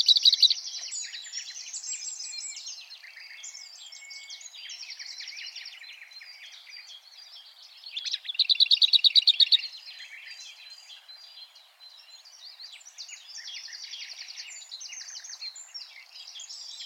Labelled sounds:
Lesser Whitethroat (Curruca curruca)
- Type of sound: song